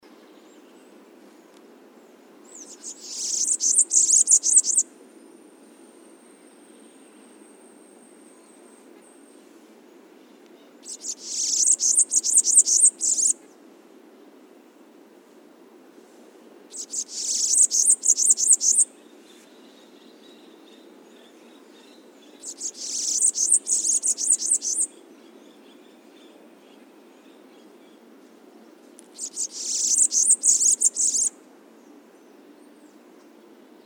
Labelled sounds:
Bananaquit (Coereba flaveola)
- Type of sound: song
- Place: Londrina State University (near Londrina), Londrina, Parana, Brazil
- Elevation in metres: 600
- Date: 2014-08-11 09:30